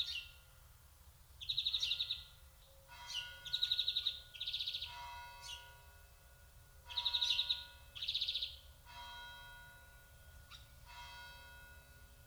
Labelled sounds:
European Greenfinch (Chloris chloris)
- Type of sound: song